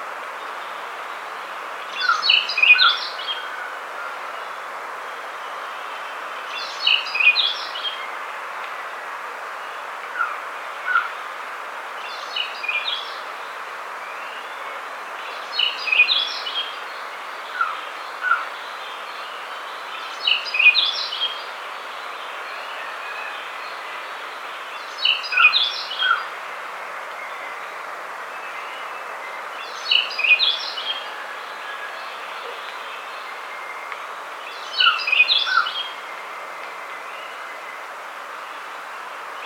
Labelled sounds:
Black-headed Nightingale-Thrush (Catharus mexicanus)
- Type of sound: song